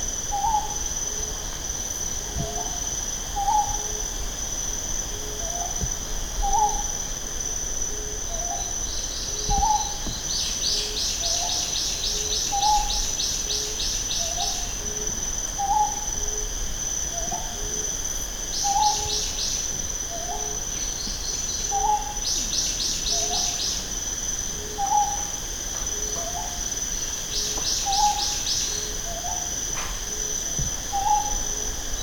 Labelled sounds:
Ryukyu Scops Owl (Otus elegans)